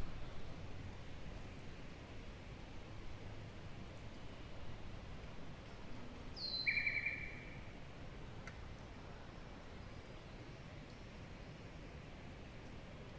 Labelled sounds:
Bower's Shrikethrush (Colluricincla boweri)
- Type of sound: call